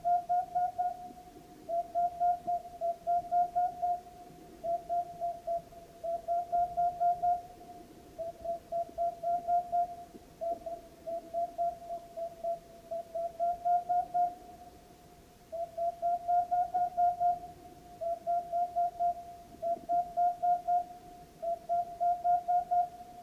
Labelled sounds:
Boreal Owl (Aegolius funereus)